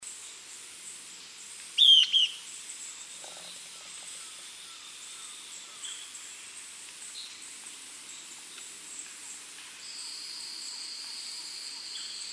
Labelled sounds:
Euler's Flycatcher (Lathrotriccus euleri)
- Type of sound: call
- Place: Paratí. Patrimônio, Brazil
- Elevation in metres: 50
- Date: 2001-09-24 10:26
- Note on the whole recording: humid forest - 2 cuts, natural and after playback